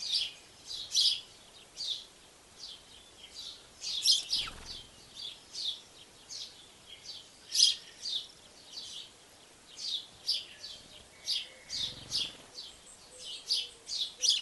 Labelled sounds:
House Sparrow (Passer domesticus)